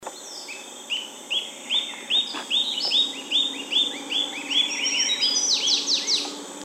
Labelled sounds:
Olivaceous Woodcreeper (Sittasomus griseicapillus)
- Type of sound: song
- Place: Aquidauana, MS. Road to Barra Mansa, Brazil
- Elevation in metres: 120
- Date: 2000-01-12 07:45
- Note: dry forest